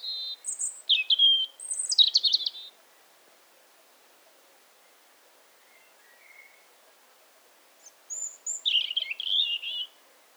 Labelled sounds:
European Robin (Erithacus rubecula)
- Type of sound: song